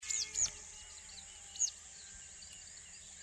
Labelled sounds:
Citrine Wagtail (Motacilla citreola)
- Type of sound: flight call
- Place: Karmali Fields, North Goa, Goa, India
- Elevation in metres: 0
- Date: 2017-02-04 07:10